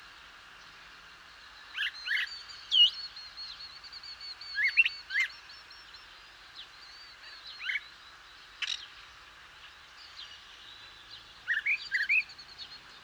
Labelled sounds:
Curve-billed Thrasher (Toxostoma curvirostre)
- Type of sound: subsong
- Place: Iztapalapa (near Ciudad de México), Ciudad de México, Mexico
- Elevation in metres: 2200
- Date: 2021-03-23 08:30